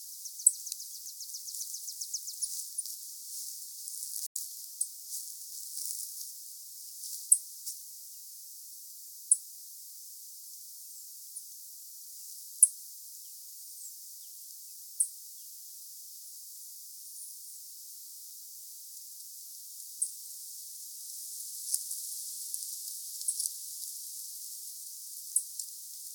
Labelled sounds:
Chipping Sparrow (Spizella passerina)
- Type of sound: call, tsit
- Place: Sandy Hook, Monmouth Co., NJ, United States
- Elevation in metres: 0
- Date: 2021-04-23 07:30